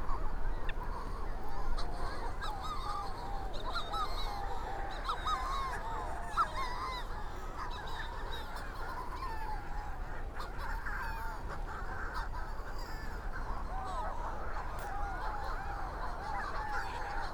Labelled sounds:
Manx Shearwater (Puffinus puffinus)